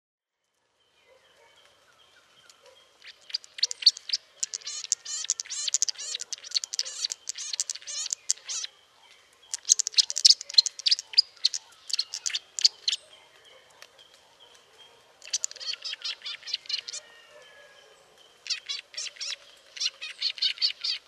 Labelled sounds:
Green-backed Camaroptera (Camaroptera brachyura)
- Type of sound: call, song
- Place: Dlinza Forest Nature Reserve, Kwazulu-Natal, South Africa
- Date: 2014-11-01 07:00